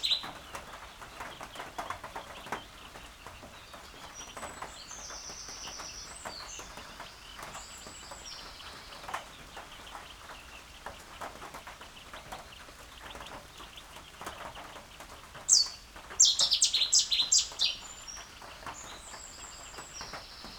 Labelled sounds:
Cetti's Warbler (Cettia cetti)
- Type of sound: song